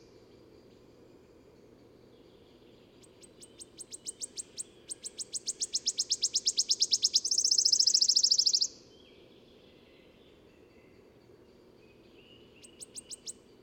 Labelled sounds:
Wood Warbler (Phylloscopus sibilatrix)
- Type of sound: song